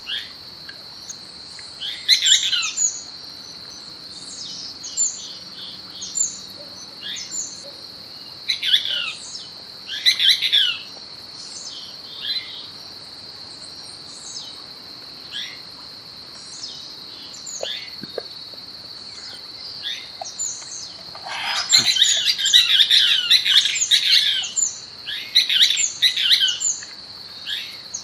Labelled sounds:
Lesser Kiskadee (Philohydor lictor)
- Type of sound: song
- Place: Setor Samambaia, mata seca, perto da UFG-Agronomia, Goiânia-Goiás, Brazil
- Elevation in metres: 750
- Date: 2019-04-30 6:36